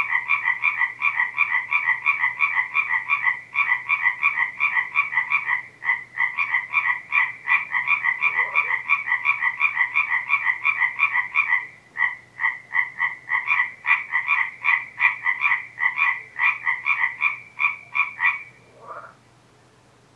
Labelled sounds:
Hyla intermedia
- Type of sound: advertisement call